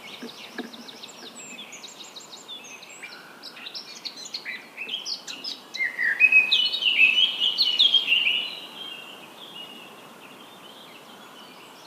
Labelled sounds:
Eurasian Blackcap (Sylvia atricapilla)
- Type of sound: song